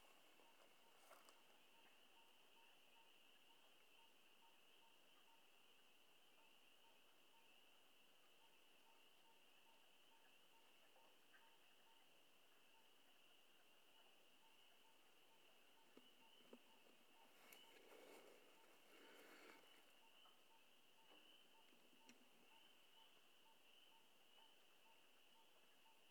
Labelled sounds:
Northern Saw-whet Owl (Aegolius acadicus)
- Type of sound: song
- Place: Tyndal Road, Amherst, Cumberland County, Nova Scotia, Canada
- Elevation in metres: 20
- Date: 2022-04-17 04:59
- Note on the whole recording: Normalized using audacity